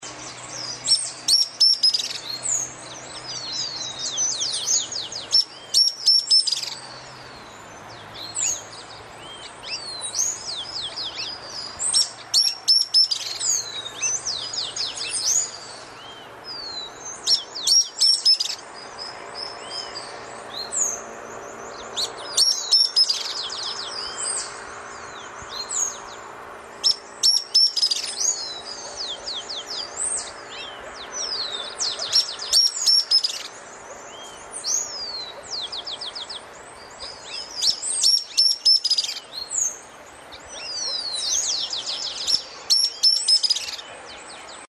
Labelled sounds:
Line-cheeked Spinetail (Cranioleuca antisiensis)
- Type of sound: song
- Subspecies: antisiensis
- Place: Parque Universitario (PUEAR), Universidad Nacional de Loja, Loja, Ecuador
- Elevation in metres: 2270
- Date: 2012-05-12 06:00
- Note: Fairly common bird in this place